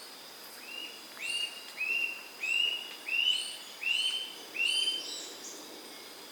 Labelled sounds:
Coppery-chested Jacamar (Galbula pastazae)
- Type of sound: song
- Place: WildSumaco Lodge, Hatun Sumaku, Cantón Archidona, Provincia de Napo, Ecuador
- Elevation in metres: 1700
- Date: 2019-11-05 00:00